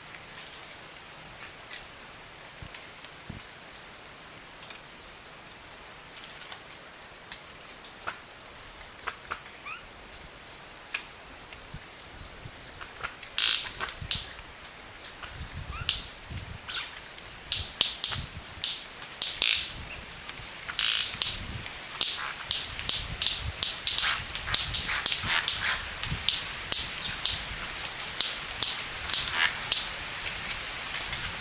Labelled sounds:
White-bearded Manakin (Manacus manacus)